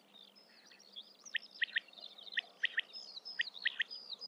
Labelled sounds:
Common Quail (Coturnix coturnix)
- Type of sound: song
- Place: Dahme-Spreewald (near Heidesee), Brandenburg, Germany
- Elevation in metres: 40
- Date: 2020-06-03 05:13